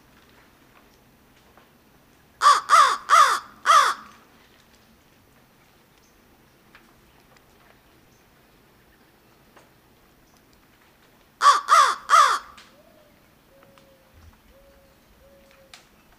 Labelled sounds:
American Crow (Corvus brachyrhynchos)
- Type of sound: call